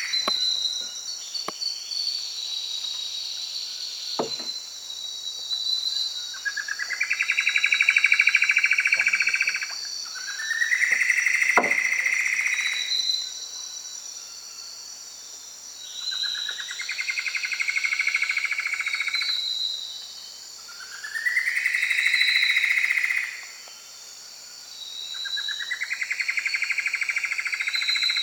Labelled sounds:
Plumbeous Antbird (Myrmelastes hyperythrus)
- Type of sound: call